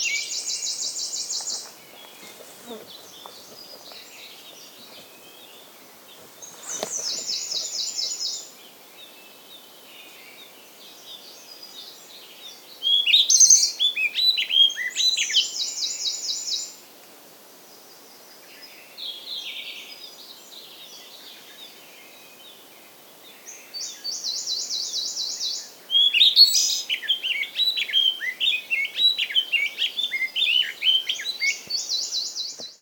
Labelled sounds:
Green-backed Flycatcher (Ficedula elisae)
- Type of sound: song